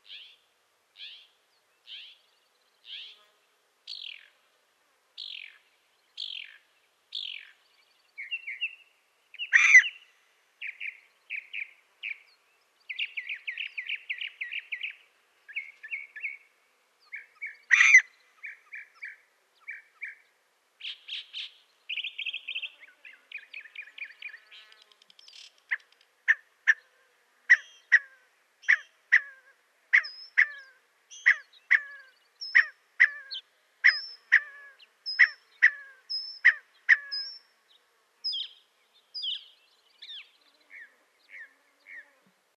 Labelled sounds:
Scaled Quail (Callipepla squamata)